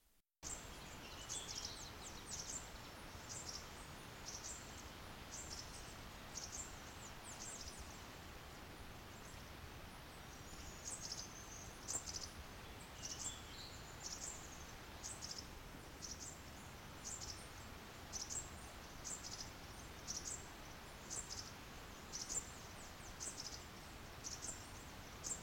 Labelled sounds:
Lesser Violetear (Colibri cyanotus)
- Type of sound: song
- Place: Cuchillas de Santa Barbara, Fute, Soacha, Cundinamarca, Colombia
- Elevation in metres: 2600